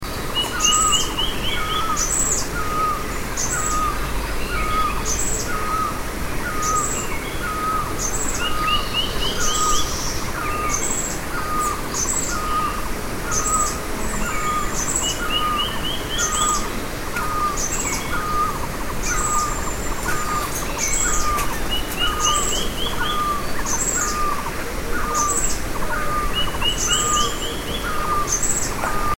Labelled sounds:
Fork-tailed Drongo-Cuckoo (Surniculus dicruroides)
- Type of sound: song
- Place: Dakphel, Bhutan
- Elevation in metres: 1200
- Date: 2011-04-13 8:41